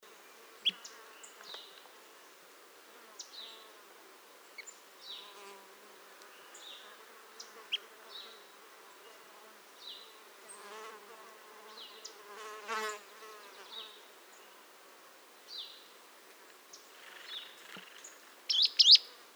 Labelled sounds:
Northern Tufted Flycatcher (Mitrephanes phaeocercus)
- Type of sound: call
- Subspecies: tenuirostris
- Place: Mesa El Campanero, Yécora, Sonora, Mexico
- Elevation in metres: 2000
- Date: 2013-08-16 10:04
- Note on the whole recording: two types of call, widely spaced